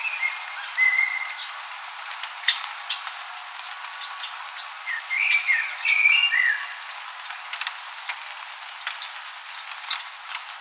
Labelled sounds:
Common Blackbird (Turdus merula)
- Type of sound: song